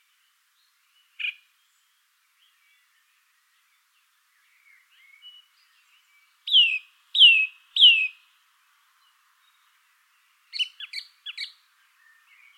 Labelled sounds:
Song Thrush (Turdus philomelos)
- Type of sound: song